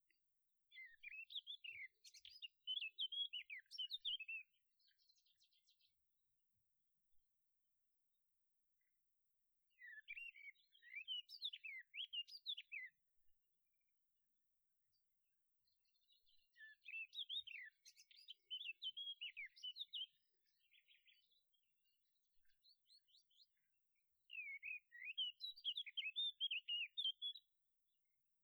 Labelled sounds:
Eurasian Blackcap (Sylvia atricapilla)
- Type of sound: song
- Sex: male
- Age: adult
- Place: Montfrin, Gard, Occitanie, France
- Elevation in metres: 30
- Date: 2023-06-05 05:30